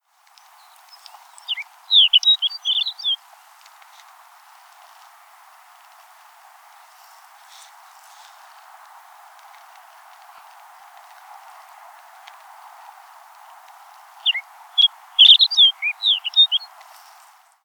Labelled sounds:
Snow Bunting (Plectrophenax nivalis)
- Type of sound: Song
- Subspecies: townsendi
- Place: St. Paul Island, Alaska, United States
- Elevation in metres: 30
- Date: 2012-06-01 11:37